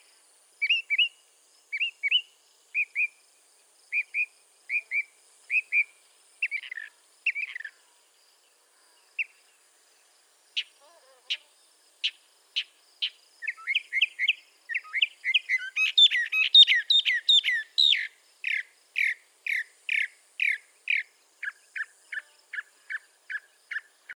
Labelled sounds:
Northern Mockingbird (Mimus polyglottos)
- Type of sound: song